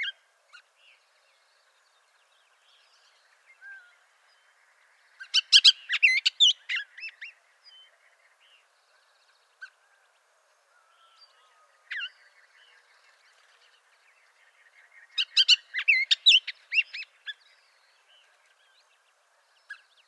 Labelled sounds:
Bullock's Oriole (Icterus bullockii)
- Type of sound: dawn calling